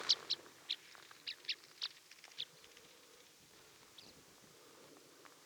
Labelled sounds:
Blyth's Pipit (Anthus godlewskii)
- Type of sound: flight call
- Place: Ögiy, Ulziit, Arkhangai, Mongolia
- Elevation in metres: 1300
- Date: 2022-09-09 08:00